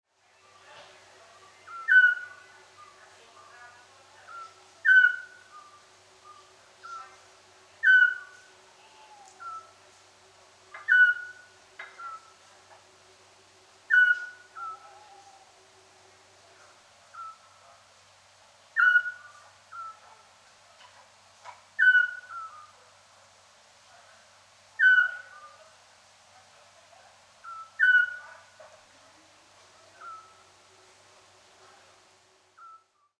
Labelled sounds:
Eurasian Scops Owl (Otus scops)
- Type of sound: call
- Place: Ethnikos Drimos Vikou-Aoou (near Monodendri), Epirus, Ipiros Ditiki Makedonia, Greece
- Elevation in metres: 1100
- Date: 2011-05-25 22:30
- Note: Low pass filtering